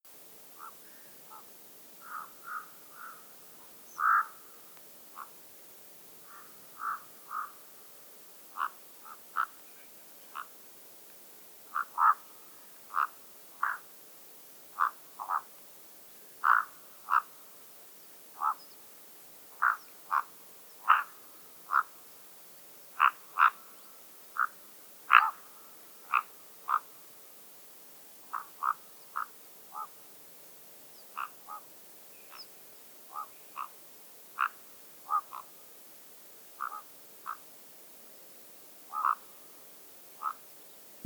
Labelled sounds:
Northern Raven (Corvus corax)
- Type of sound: flight call
- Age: adult, juvenile
- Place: Dal van Deelen, Deelen, Netherlands
- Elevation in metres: 50
- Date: 2022-09-04 07:14